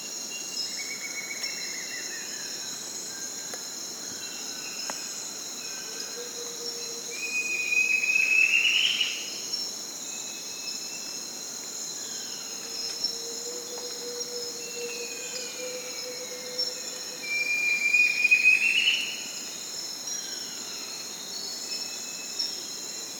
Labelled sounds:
Curve-billed Scythebill (Campylorhamphus procurvoides)
- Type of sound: song